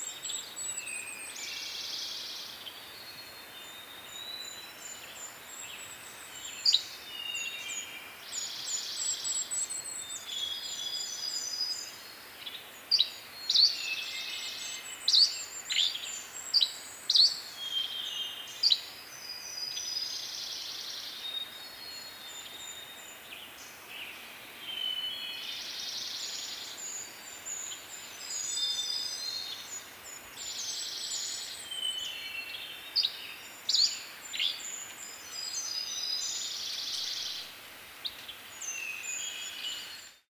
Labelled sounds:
American Dusky Flycatcher (Empidonax oberholseri)